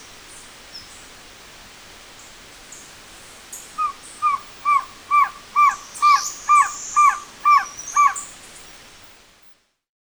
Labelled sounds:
Choco Trogon (Trogon comptus)
- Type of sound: song